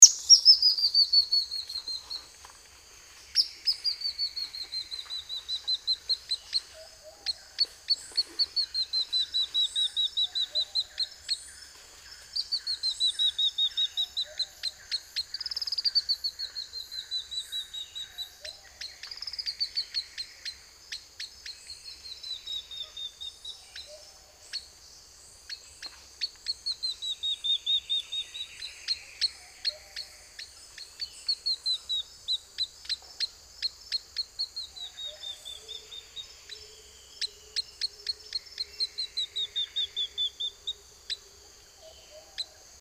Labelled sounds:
Short-billed Leaftosser (Sclerurus rufigularis)
- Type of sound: song
- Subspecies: brunnescens
- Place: Yasuní Research Station, Parque Nacional Yasuní, Orellana, Ecuador
- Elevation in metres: 250
- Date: 2010-08-22 12:00
- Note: agitated song in response to playback